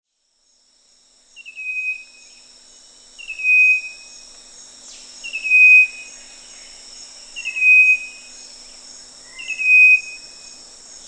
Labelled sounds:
Striped Wren-Babbler (Kenopia striata)
- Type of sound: song
- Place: Borneo Rainforest Lodge, Sabah, Borneo, Malaysia
- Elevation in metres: 240